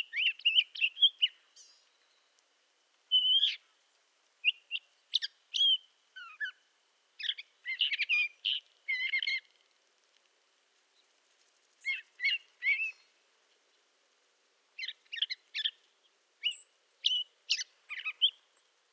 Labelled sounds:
Crissal Thrasher (Toxostoma crissale)
- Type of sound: song